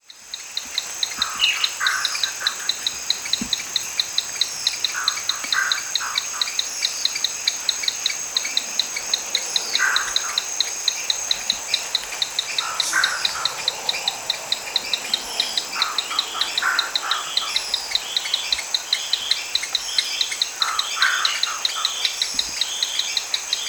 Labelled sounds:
Band-tailed Antshrike (Thamnophilus melanothorax)
- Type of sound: alarm call
- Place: Roura, Montagne des Chevaux, French Guiana
- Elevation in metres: 110
- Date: 2022-03-05 18:30